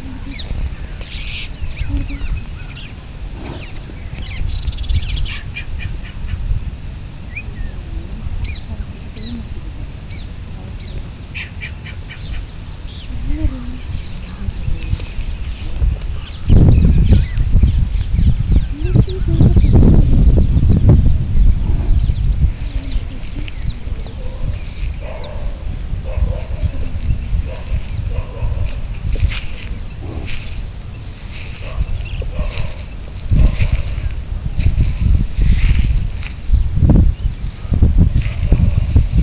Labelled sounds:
Stork-billed Kingfisher (Pelargopsis capensis)
- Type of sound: call